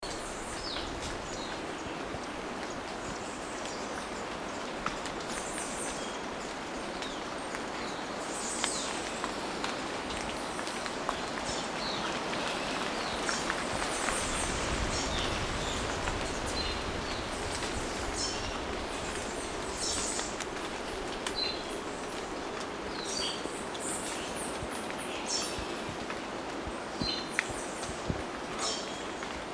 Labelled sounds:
Peg-billed Finch (Acanthidops bairdi)
- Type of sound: song
- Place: Volcan Poas NP, Costa Rica
- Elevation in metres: 2400
- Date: 2012-03-18
- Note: Some wind noise, finch songs rather quiet in this recording